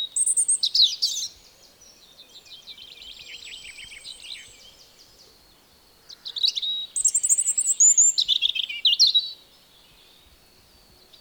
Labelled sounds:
European Robin (Erithacus rubecula)
- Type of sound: song